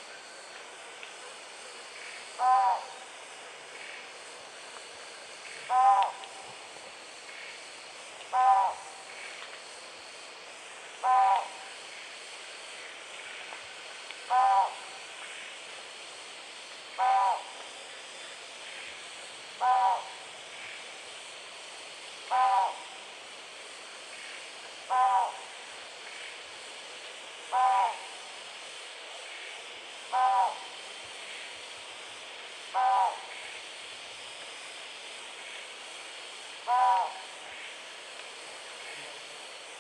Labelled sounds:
Broad-billed Motmot (Electron platyrhynchum)